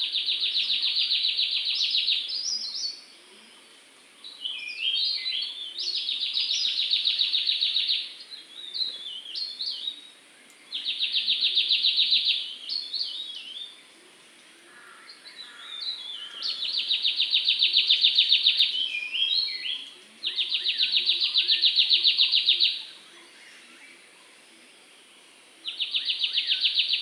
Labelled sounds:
Black-eared Shrike-babbler (Pteruthius melanotis)
- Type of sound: song